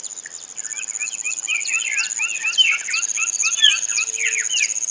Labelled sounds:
Lineated Woodpecker (Dryocopus lineatus)
- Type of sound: call
- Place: Firminópolis, Goiás, Brazil
- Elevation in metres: 600
- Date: 2022-03-18 6:21